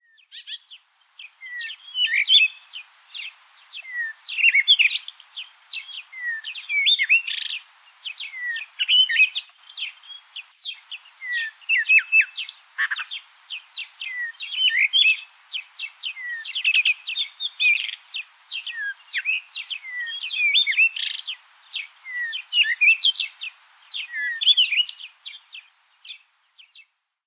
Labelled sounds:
Cape Robin-Chat (Cossypha caffra)
- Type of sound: song
- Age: adult
- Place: City of Matlosana, Southern DC, North West, South Africa
- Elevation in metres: 1400
- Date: 2020-03-16 06:00
- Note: Calling from thick Acacia Bush